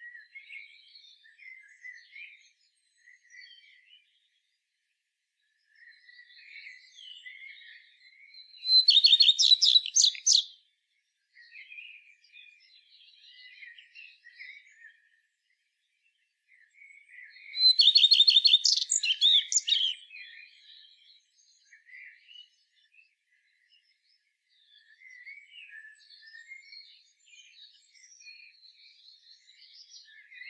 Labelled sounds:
Common Redstart (Phoenicurus phoenicurus)
- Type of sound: song